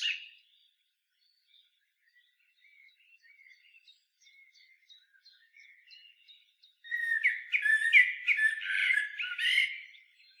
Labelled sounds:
Common Blackbird (Turdus merula)
- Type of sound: song